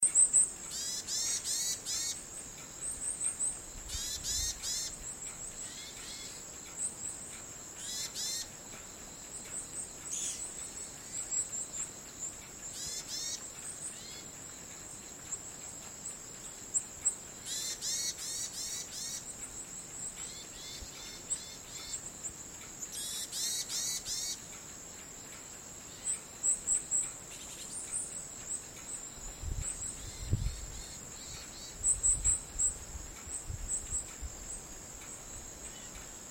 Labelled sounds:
Varied Tit (Sittiparus varius)
- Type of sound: alarm call, call
- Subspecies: amamii
- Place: Kunigami, Okinawa Prefecture, Japan
- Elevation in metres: 300
- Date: 2014-08-10 07:30
- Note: 2 birds calling/scolding